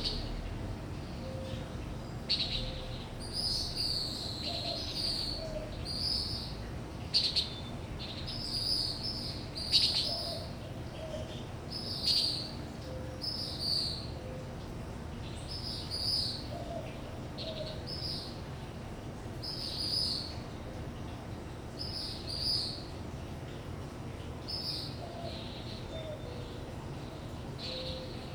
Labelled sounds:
Antillean Nighthawk (Chordeiles gundlachii)
- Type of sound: call